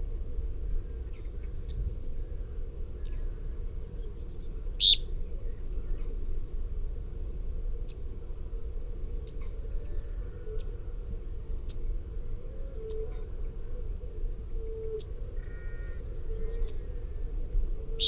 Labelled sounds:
Corn Bunting (Emberiza calandra)
- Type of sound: call